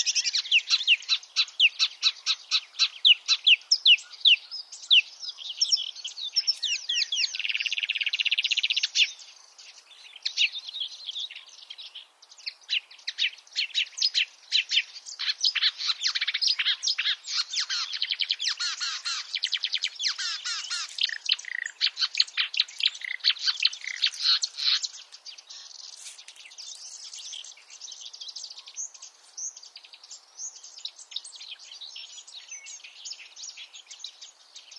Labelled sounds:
Marsh Warbler (Acrocephalus palustris)
- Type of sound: song